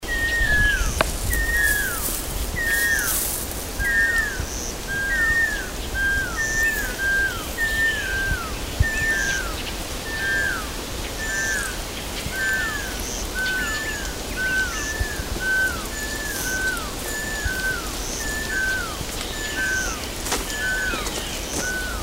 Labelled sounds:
Pearl-spotted Owlet (Glaucidium perlatum)
- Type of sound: duet, song
- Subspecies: perlatum
- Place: Mole National Park, Ghana
- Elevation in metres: 200
- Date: 2010-03-07
- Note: Two birds singing back and forth to each other